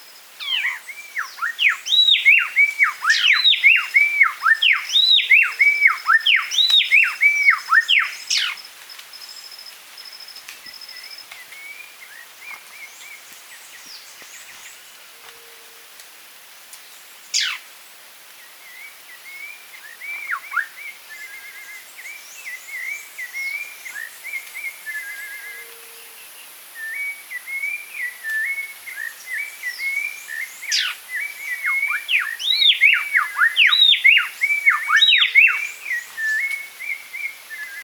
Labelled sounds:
Moustached Wren (Pheugopedius genibarbis)
- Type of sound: song